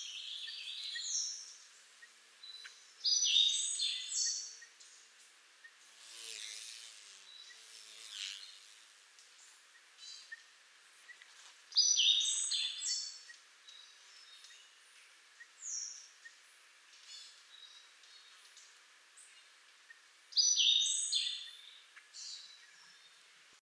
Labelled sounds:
Orange-billed Nightingale-Thrush (Catharus aurantiirostris)
- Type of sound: song